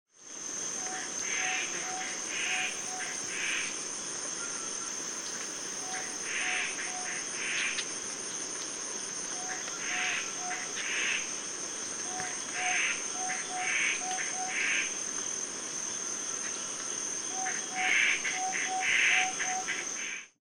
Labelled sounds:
Fluffy-backed Tit-Babbler (Macronus ptilosus)